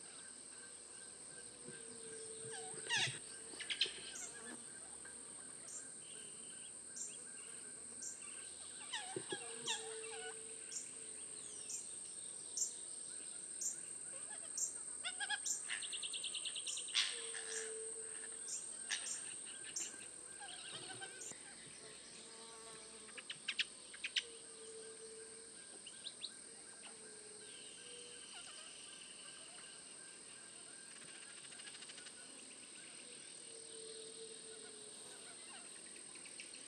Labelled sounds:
White-fronted Amazon (Amazona albifrons)
- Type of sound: call